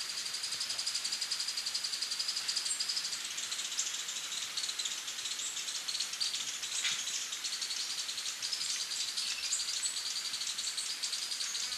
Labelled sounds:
Long-tailed Woodnymph (Thalurania watertonii)
- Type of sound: song